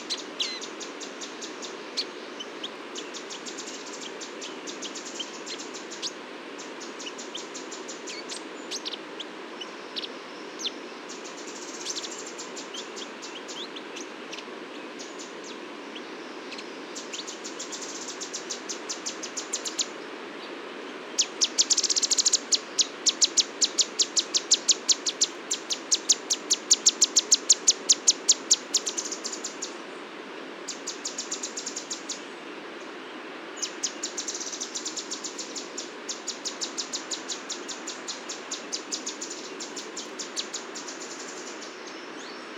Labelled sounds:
Grey-headed Canary-flycatcher (Culicicapa ceylonensis)
- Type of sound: call